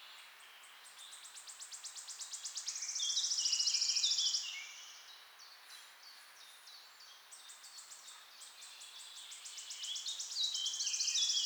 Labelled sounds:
Wood Warbler (Phylloscopus sibilatrix)
- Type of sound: song